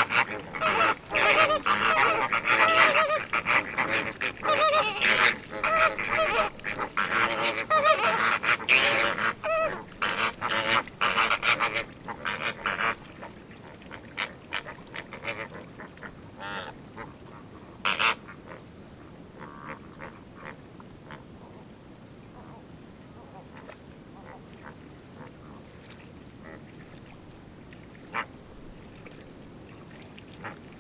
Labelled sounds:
American Flamingo (Phoenicopterus ruber)